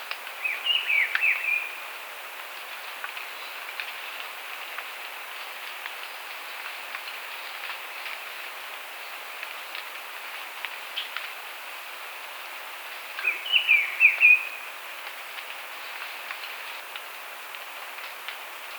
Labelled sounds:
Rufous-browed Peppershrike (Cyclarhis gujanensis)
- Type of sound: song